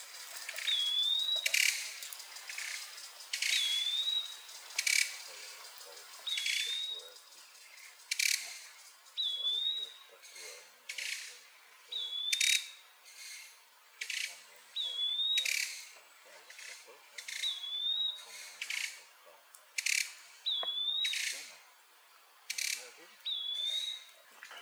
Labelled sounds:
Eastern Wood Pewee (Contopus virens)
- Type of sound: call
- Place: Sadiri Lodge, Bolivia
- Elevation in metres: 900
- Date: 2023-11-06 09:31